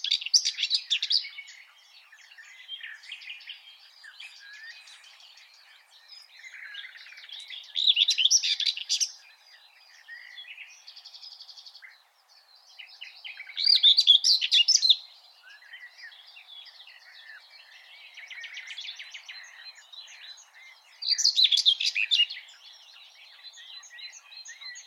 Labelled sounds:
Common Whitethroat (Curruca communis)
- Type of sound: song